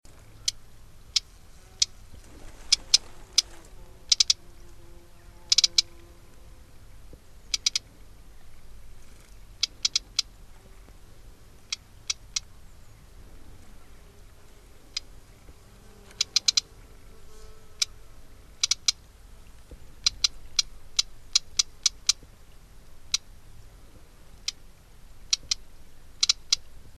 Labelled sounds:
Sedge Warbler (Acrocephalus schoenobaenus)
- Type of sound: alarm call
- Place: Macharioch, Kintyre, United Kingdom
- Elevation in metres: 30
- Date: 2012-07-17 14:00